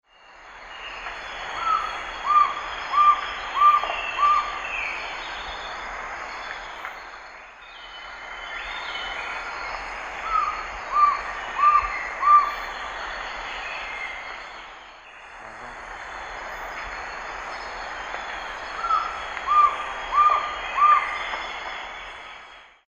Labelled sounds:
Black-throated Trogon (Trogon rufus)
- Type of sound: song
- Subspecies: cupreicauda
- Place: Esmeraldas: Playa de Oro, village and vicinity, Río Santiago, Ecuador
- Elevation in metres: 150
- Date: 1997-06-10